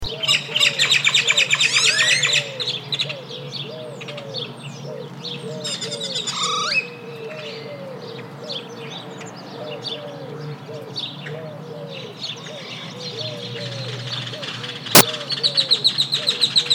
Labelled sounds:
Great-tailed Grackle (Quiscalus mexicanus)
- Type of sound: song
- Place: Eads, Kiowa County, Colorado, United States
- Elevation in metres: 1300
- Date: 2013-05-19 12:10
- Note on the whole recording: Several individuals singing and displaying on ground in town park near the library. Park has numerous large shade trees while town is surrounded by agricultural land. Noise below 100 Hz filtered